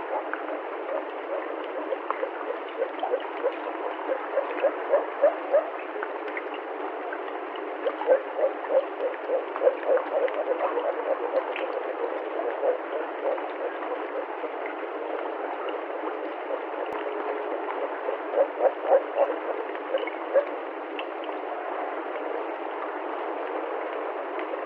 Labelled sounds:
Moor Frog (Rana arvalis)
- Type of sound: advertisement call